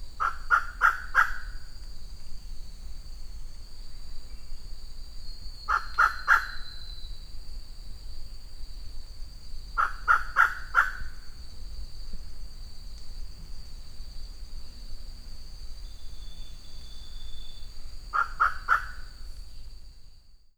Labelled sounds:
Mountain Peacock-Pheasant (Polyplectron inopinatum)
- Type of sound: call